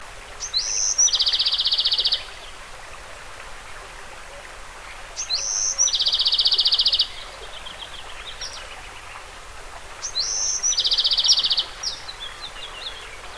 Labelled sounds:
Bewick's Wren (Thryomanes bewickii)
- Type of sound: song
- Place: Teotitlan, Oaxaca, Mexico
- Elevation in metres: 1500
- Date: 2001-03-12 09:30
- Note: ID certainty 100%. (Archiv. tape 121 side B track 53 seq. A)